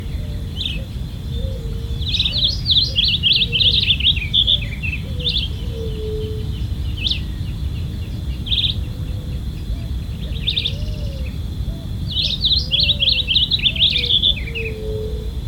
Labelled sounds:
Southern Yellowthroat (Geothlypis velata)
- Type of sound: song
- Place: Victoria, Entre Ríos, Argentina
- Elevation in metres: 10
- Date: 2019-12-03 08:00